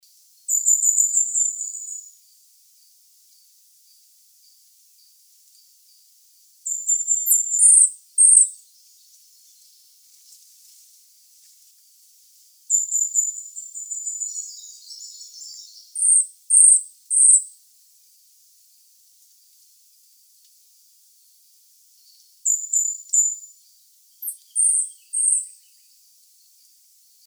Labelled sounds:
Madagascar Yellowbrow (Crossleyia xanthophrys)
- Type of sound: call, song
- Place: Ranomafana National Park, Vohiparara, Madagascar
- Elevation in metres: 950
- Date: 2012-11-13